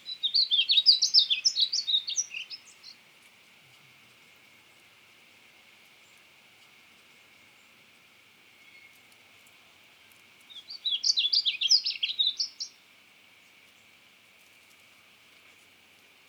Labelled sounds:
Painted Bunting (Passerina ciris)